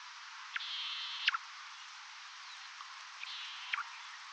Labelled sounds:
Croaking Cisticola (Cisticola natalensis)
- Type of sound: song
- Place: Bariadi, Shinyanga Region, Tanzania
- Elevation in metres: 1600
- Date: 2018-06-11 11:00